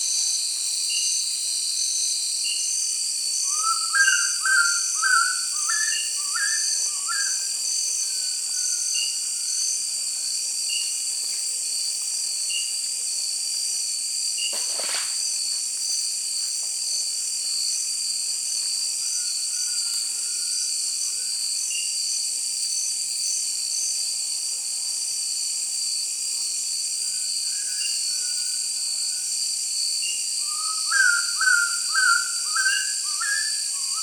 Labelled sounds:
Oriental Bay Owl (Phodilus badius)
- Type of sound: song